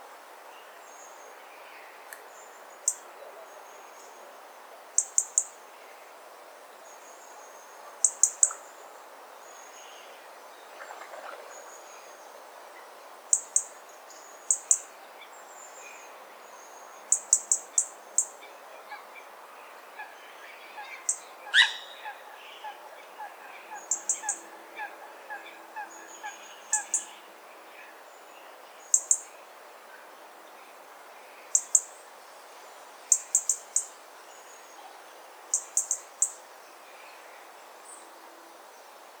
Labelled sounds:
European Robin (Erithacus rubecula)
- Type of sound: call
- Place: Arrondissement de Bernay (near Pont-Audemer), Eure, Normandy, point B, France
- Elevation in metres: 10
- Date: 2024-02-02 17:30